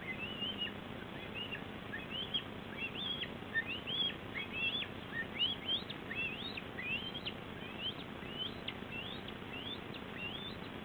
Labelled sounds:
Crested Honey Buzzard (Pernis ptilorhynchus)
- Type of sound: begging call